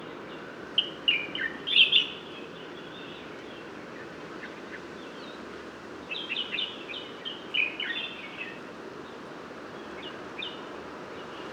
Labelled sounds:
Light-vented Bulbul (Pycnonotus sinensis)
- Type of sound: call, song
- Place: Dongyin Jie-shou Memorial Hall, Taiwan
- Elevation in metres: 70
- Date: 2020-04-13 16:30